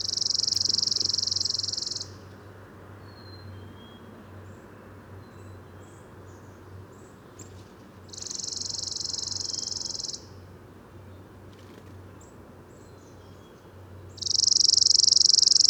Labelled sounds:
Chipping Sparrow (Spizella passerina)
- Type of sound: song